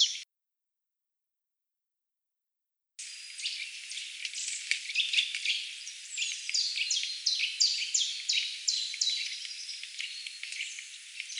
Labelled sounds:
Dunnock (Prunella modularis)
- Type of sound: flight call